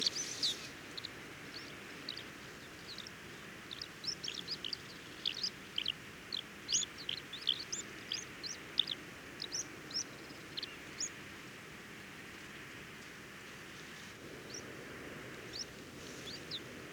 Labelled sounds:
Lapland Longspur (Calcarius lapponicus)
- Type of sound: flight call
- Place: Arrondissement d'Abbeville (near Fort-Mahon-Plage), Somme, Hauts-de-France, France
- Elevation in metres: 10
- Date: 2023-02-04 14:00